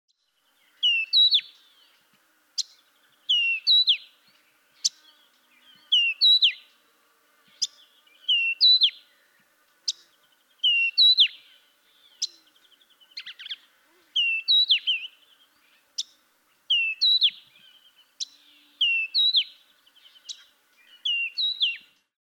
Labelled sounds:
White-browed Scrub Robin (Cercotrichas leucophrys)
- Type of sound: song
- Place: Negele - Yabello road, Ethiopia
- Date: 2015-12-14 8:00